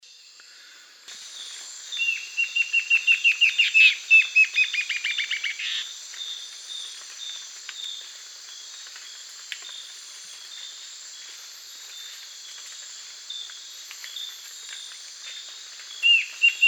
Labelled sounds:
Spix's Warbling Antbird (Hypocnemis striata)
- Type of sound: song
- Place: 10km southeast of Borba, AM, Brazil
- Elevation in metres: 40
- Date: 2004-08-16 06:08